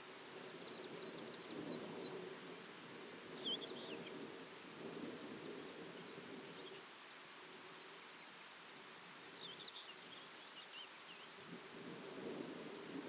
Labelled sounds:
Water Pipit (Anthus spinoletta)
- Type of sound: song